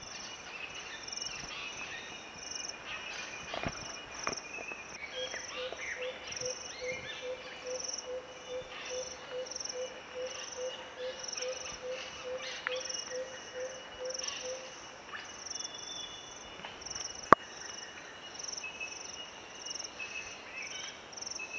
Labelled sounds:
Hairy-breasted Barbet (Tricholaema hirsuta)
- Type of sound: song
- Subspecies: hirsuta
- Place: Bobiri Butterfly Reserve, Ghana
- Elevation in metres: 220
- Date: 2018-05-07 07:00
- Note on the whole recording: One individual calling about 10 meters above ground